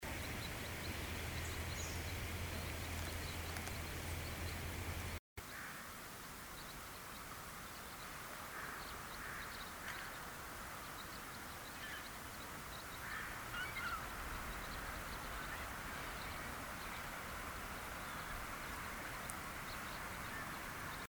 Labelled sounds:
Red Crossbill (Loxia curvirostra)
- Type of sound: flight call
- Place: Port Renfrew, British Columbia, Canada
- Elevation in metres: 0
- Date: 2014-10-29 13:00
- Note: Distant birds in flight. A few type 3 mixed in as well in the latter half of the cut